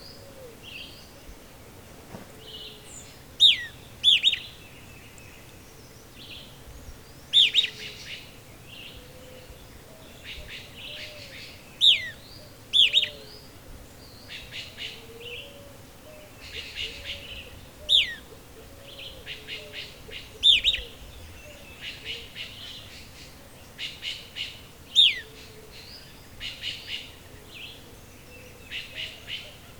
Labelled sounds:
Euler's Flycatcher (Lathrotriccus euleri)
- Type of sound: song